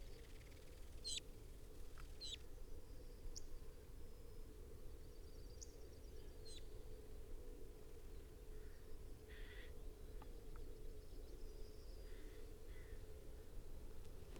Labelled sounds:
Corn Bunting (Emberiza calandra)